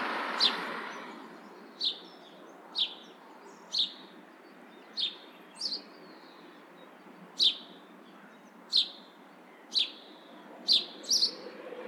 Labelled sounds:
House Sparrow (Passer domesticus)
- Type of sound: call